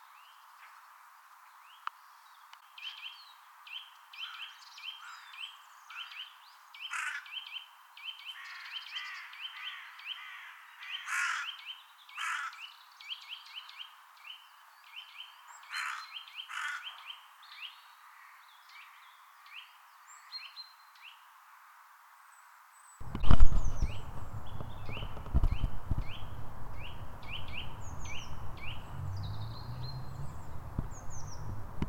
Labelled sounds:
Eurasian Nuthatch (Sitta europaea)
- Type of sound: call